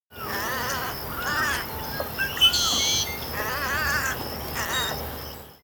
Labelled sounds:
Tricolored Heron (Egretta tricolor)
- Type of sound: call
- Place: Wakodahatchee Wetlands, Palm Beach County, Florida, United States
- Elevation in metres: 10
- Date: 2013-02-06 13:13